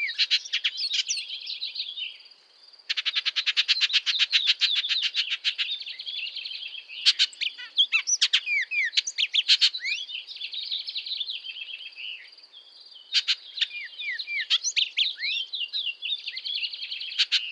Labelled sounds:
Bullock's Oriole (Icterus bullockii)